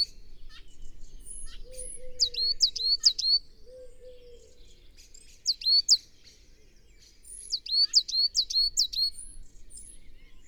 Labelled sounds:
Coal Tit (Periparus ater)
- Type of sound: song